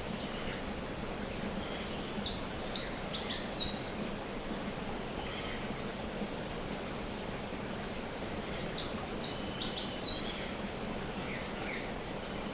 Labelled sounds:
Dusky-headed Brushfinch (Atlapetes fuscoolivaceus)
- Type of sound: song